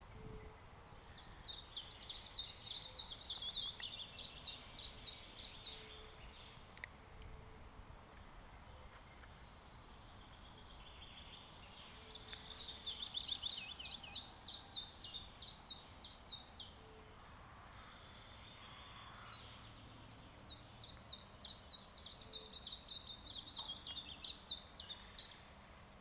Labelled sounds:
Common Chiffchaff (Phylloscopus collybita)
- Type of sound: song
- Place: Zvenigovsky District, Mari El Republic, Russian Federation
- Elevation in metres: 60
- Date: 2013-05-09 09:00